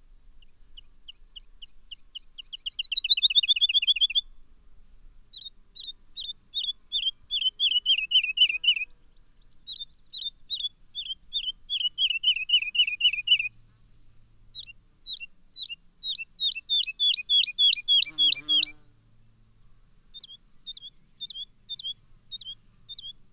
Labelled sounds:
Woodlark (Lullula arborea)
- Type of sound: song